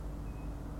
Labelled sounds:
European Golden Plover (Pluvialis apricaria)
- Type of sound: flight call, nocturnal flight call
- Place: Précy-sous-Thil, Côte-d'Or, Bourgogne-Franche-Comté, France
- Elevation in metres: 320
- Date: 2021-11-24 06:06